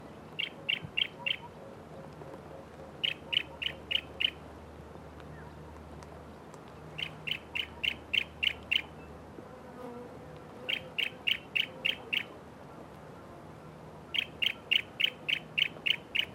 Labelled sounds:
Bar-throated Apalis (Apalis thoracica)
- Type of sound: call
- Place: Port Alfred, Western District, Eastern Cape, South Africa
- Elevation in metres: 70
- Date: 2019-08-10 13:00
- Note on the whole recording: Bar-throated Apalis calling regularly throughout from thick bush on a hillside in late winter